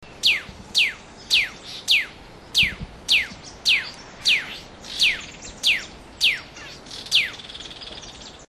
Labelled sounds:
Black-backed Puffback (Dryoscopus cubla)
- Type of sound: song
- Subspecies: hamatus
- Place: National Museums of Kenya, Nairobi, Kenya
- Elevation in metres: 1670
- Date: 2011-01-16 09:00
- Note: other member of the pair growls in the background